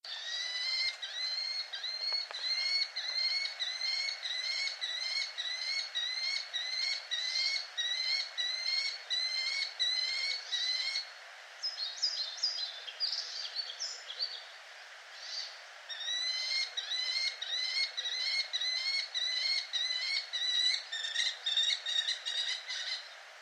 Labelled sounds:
Merlin (Falco columbarius)
- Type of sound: call
- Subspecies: aesalon
- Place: Mjelde, Tromsø, Norway
- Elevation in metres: 20
- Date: 2013-05-18 07:00